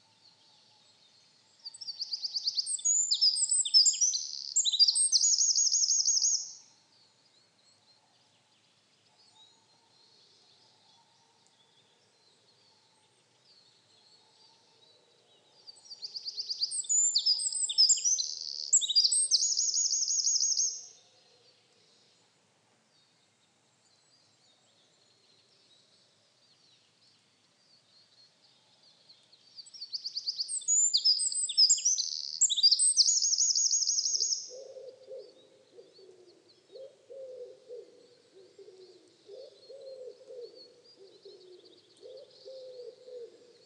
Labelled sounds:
Eurasian Wren (Troglodytes troglodytes)
- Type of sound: song